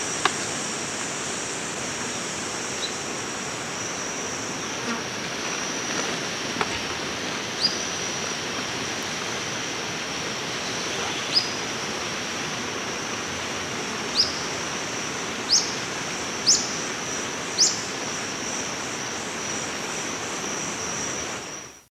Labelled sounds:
Olive-faced Flatbill (Tolmomyias viridiceps)
- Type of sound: song